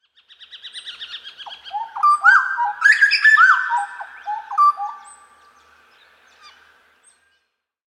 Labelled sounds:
Grey Butcherbird (Cracticus torquatus)
- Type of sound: song
- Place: Warrumbungle National Park, New South Wales, Australia
- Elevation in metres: 460
- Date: 2015-03-31 07:30